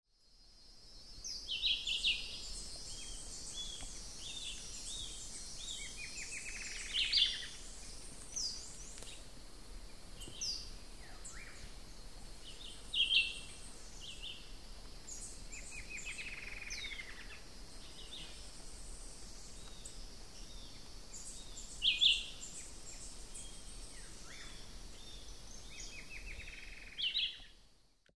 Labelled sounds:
Grey-crowned Flatbill (Tolmomyias poliocephalus)
- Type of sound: call
- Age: adult
- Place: Casimiro de Abreu, State of Rio de Janeiro, Brazil
- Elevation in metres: 50
- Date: 2023-10-08 10:20